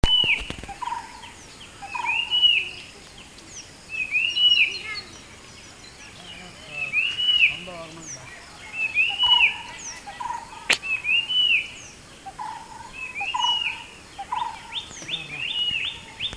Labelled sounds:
Puff-throated Babbler (Pellorneum ruficeps)
- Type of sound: call
- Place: Booluvampatti, Coimbatore, Tamil Nadu, India
- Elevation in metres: 480
- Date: 2015-06-17 17:30